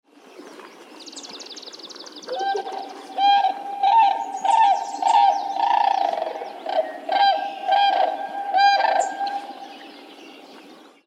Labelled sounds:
Sandhill Crane (Antigone canadensis)
- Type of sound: alarm call
- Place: Réserve nationale de faune du lac Saint-François, Le Haut-Saint-Laurent, Québec, Canada
- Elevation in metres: 50
- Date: 2014-05-19 05:55